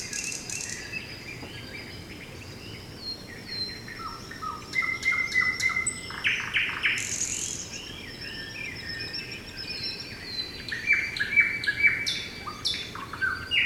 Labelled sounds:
Thrush Nightingale (Luscinia luscinia)
- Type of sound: song